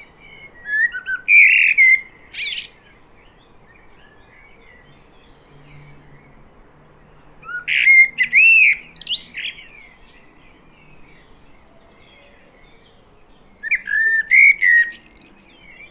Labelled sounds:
Common Blackbird (Turdus merula)
- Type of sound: song